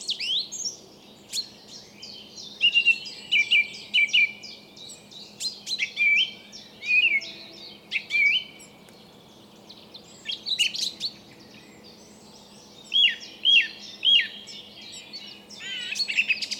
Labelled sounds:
Song Thrush (Turdus philomelos)
- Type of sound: song